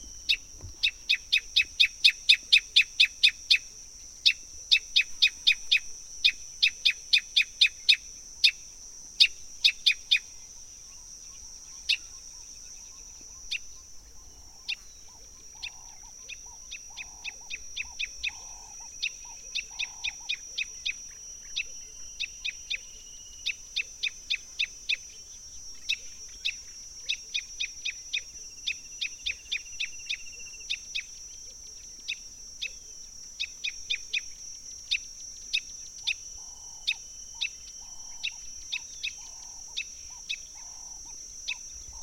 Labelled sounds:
Trilling Cisticola (Cisticola woosnami)
- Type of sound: call
- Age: adult
- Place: Nyabushozi (near Village), Kiruhura, Western Region, Uganda
- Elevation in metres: 1300
- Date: 2005-11-17 09:30
- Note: No modification. Wooded savannah, along the road, but no exact coordinates. Possibly alarm calls at my presence